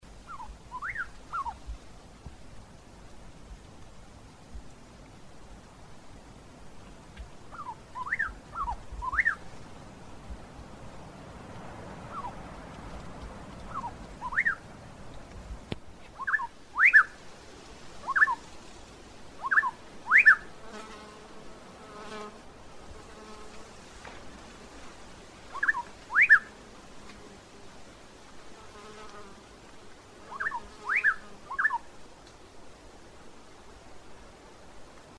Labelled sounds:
Plain-tailed Wren (Pheugopedius euophrys)
- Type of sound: call, song
- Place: Podocarpus National Park, Ecuador
- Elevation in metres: 2700
- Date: 2005-12-23 11:00